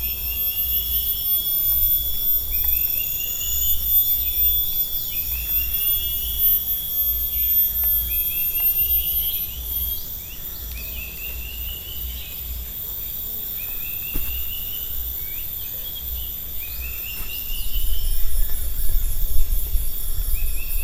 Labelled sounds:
Square-tailed Drongo-Cuckoo (Surniculus lugubris)
- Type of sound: song